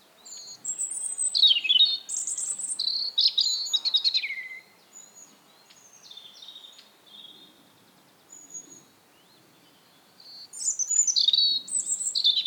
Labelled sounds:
European Robin (Erithacus rubecula)
- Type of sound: song